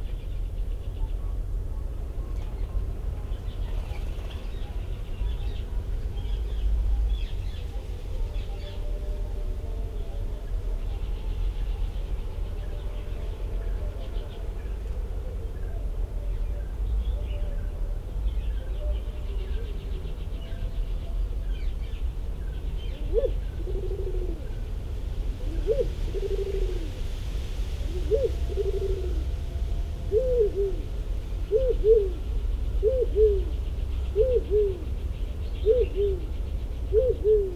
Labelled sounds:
Mourning Collared Dove (Streptopelia decipiens)
- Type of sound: song